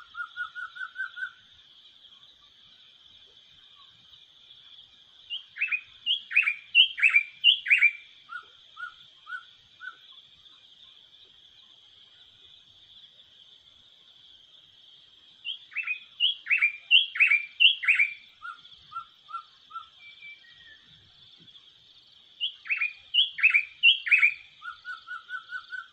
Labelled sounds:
Rüppell's Robin-Chat (Cossypha semirufa)